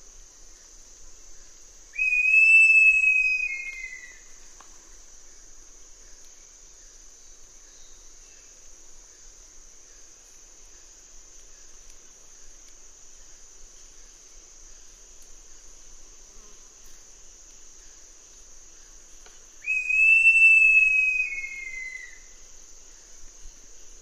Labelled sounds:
Long-tailed Hawk (Urotriorchis macrourus)
- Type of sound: call